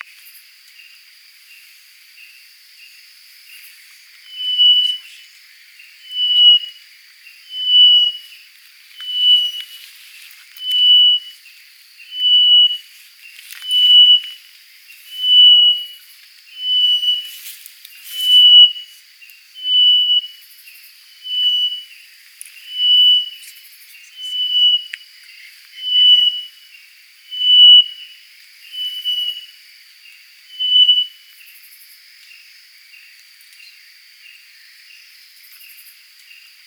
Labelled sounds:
Black-faced Rufous Warbler (Bathmocercus rufus)
- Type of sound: song
- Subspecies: vulpinus
- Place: Buhoma2, Bwindi Impenetrable Forest, Uganda
- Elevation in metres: 1500
- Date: 2018-08-08 08:30
- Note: Natural song of single individual in undergrowth of dense forest, 100 meters from main trail, 4 kms from park gate